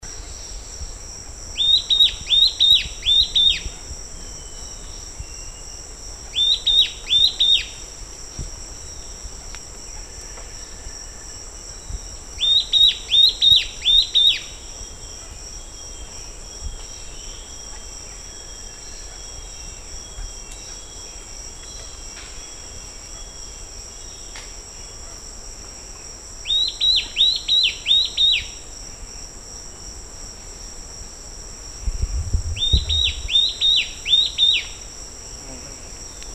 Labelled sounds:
Dot-backed Antbird (Hylophylax punctulatus)
- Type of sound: song
- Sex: male
- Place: Itaituba, Para, Brazil
- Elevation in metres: 70
- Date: 2012-10-11 08:30